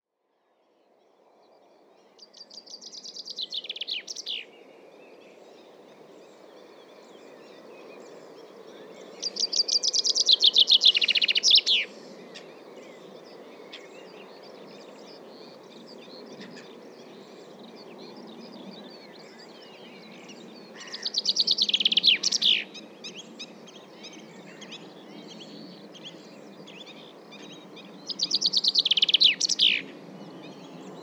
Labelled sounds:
Common Chaffinch (Fringilla coelebs)
- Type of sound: song
- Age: adult
- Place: Arrondissement des Sables-d'Olonne (near Notre-Dame-de-Monts), Vendée, Pays de la Loire, Journal Blanc, France
- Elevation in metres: 0
- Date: 2022-04-21 08:47